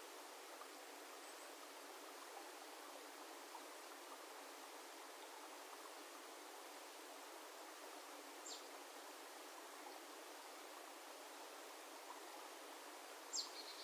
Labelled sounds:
Marsh Tit (Poecile palustris)
- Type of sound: call